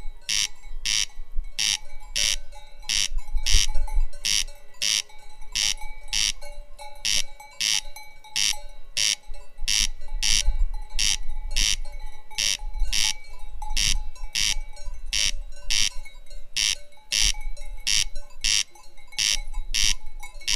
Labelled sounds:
Corn Crake (Crex crex)
- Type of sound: song